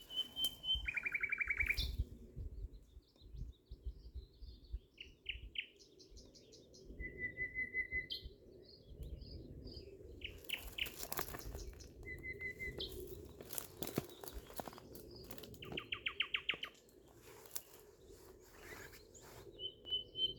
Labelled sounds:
Thrush Nightingale (Luscinia luscinia)